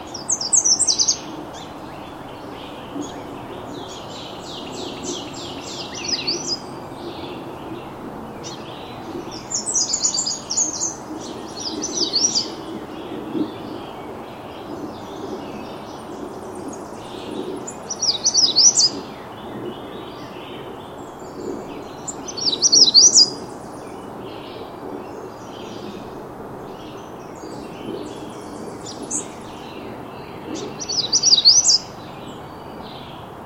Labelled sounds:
Nashville Warbler (Leiothlypis ruficapilla)
- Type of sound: song